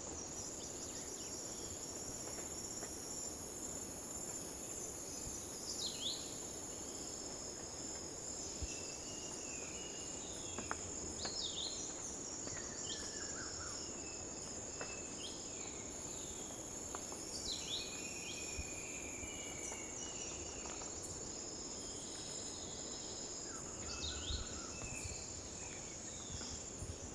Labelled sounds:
Lesser Greenlet (Pachysylvia decurtata)
- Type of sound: song